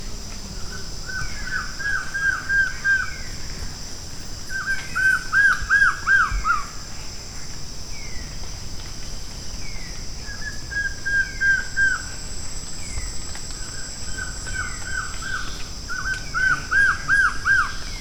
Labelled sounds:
Collared Trogon (Trogon collaris)
- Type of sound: song
- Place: CICRA, PE, Peru
- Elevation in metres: 350
- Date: 2007-09-27 10:00